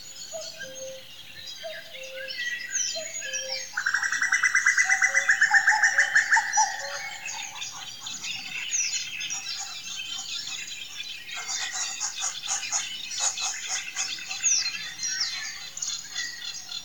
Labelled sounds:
Common Cuckoo (Cuculus canorus)
- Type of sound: call, song
- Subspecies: canorus
- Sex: female, male
- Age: adult
- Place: Fuchsteich, Stölpchen, Sachsen, Germany
- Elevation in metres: 170
- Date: 2023-05-30 06:32
- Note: recording slightly amplified and noise reduced